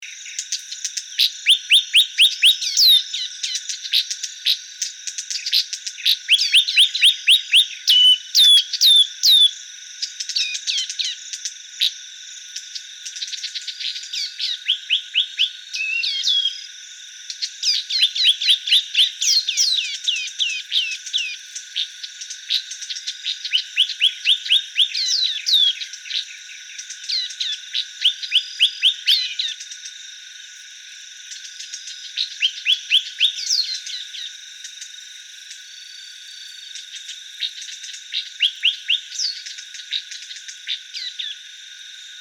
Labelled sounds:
Red-faced Cisticola (Cisticola erythrops)
- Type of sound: song
- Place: Zvimba, Mashonaland West Province, Zimbabwe
- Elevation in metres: 1200
- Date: 2018-06-02 10:30